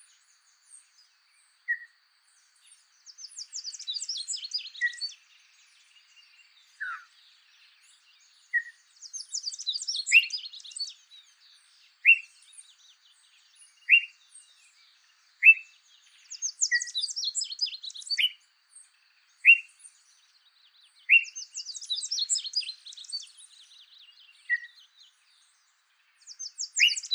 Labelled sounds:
Black-striped Sparrow (Arremonops conirostris)
- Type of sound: song